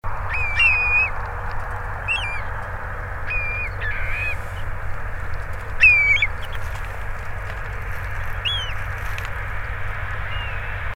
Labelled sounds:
Grey Plover (Pluvialis squatarola)
- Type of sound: call
- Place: Tsawassen Ferry Terminal Jetty, Delta, Vancouver Island, BC, Canada
- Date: 2013-01-15 13:57